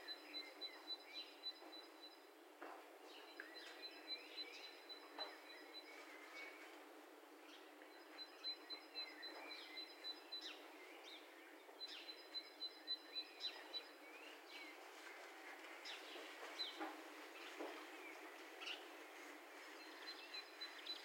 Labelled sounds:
House Sparrow (Passer domesticus)